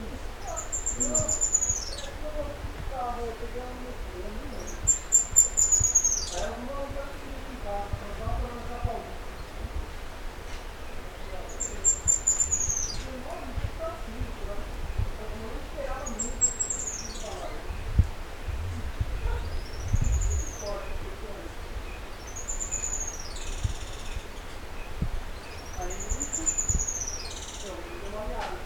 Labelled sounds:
Tepui Spinetail (Cranioleuca demissa)
- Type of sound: song
- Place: Acampamento base do Monte Roraima, Venezuela
- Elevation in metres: 1900
- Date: 2017-02-04 07:00